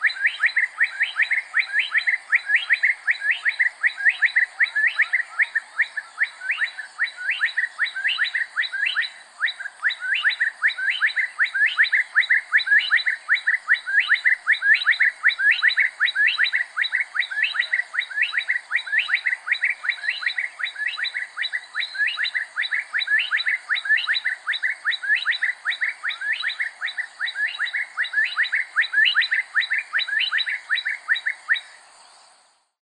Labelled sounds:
Stone Partridge (Ptilopachus petrosus)
- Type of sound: song